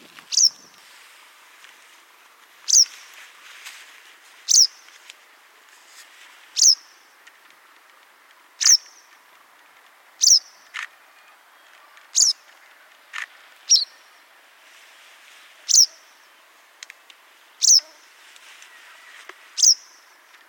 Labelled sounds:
Western Yellow Wagtail (Motacilla flava)
- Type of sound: call